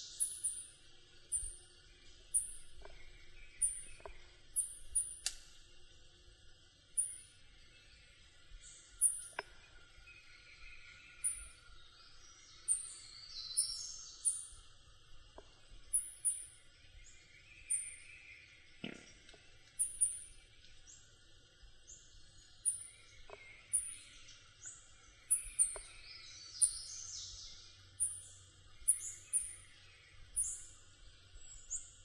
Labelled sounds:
Uniform Finch (Haplospiza unicolor)
- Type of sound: call